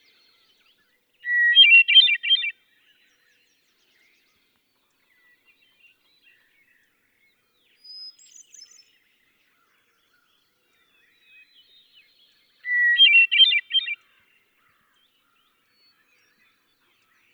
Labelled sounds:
Hermit Thrush (Catharus guttatus)
- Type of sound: song